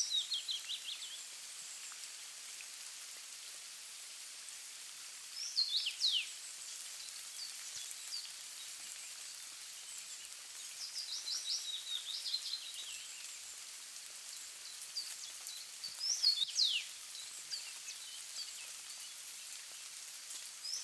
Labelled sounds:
Common Rosefinch (Carpodacus erythrinus)
- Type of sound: song